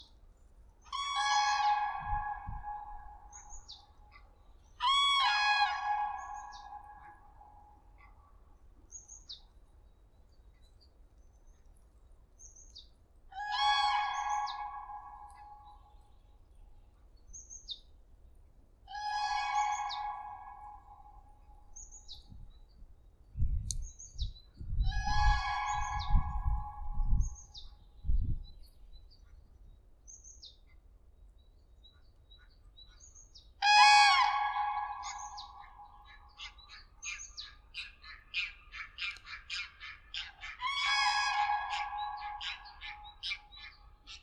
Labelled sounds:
Common Crane (Grus grus)
- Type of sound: call, song
- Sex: female, male
- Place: Dahme-Spreewald (near Königs Wusterhausen), Brandenburg, Germany
- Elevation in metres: 40
- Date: 2020-04-09 09:10